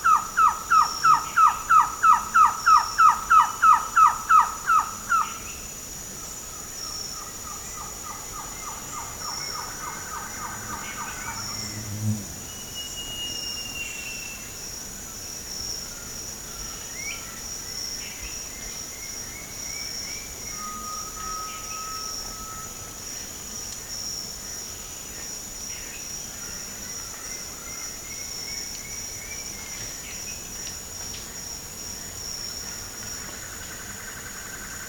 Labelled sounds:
Green-backed Trogon (Trogon viridis)